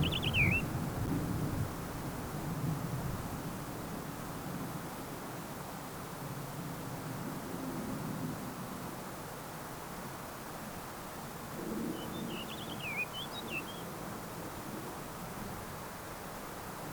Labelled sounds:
Common Rock Thrush (Monticola saxatilis)
- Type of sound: song